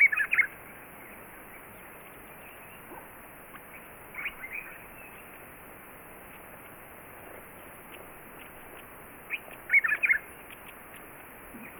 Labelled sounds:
Dark-capped Bulbul (Pycnonotus tricolor)